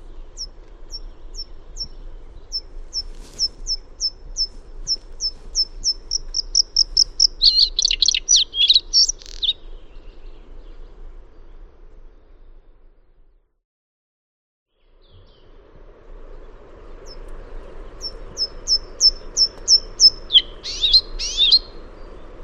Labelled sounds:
Bluethroat (Luscinia svecica)
- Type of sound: song